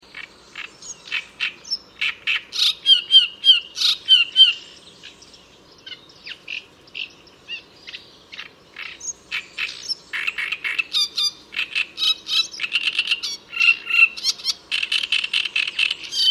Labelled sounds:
Great Reed Warbler (Acrocephalus arundinaceus)
- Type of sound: song
- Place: Torres de Segre, Segrià, Catalunya, Spain
- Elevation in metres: 120
- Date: 2021-06-26 08:00
- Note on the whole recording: Noisy background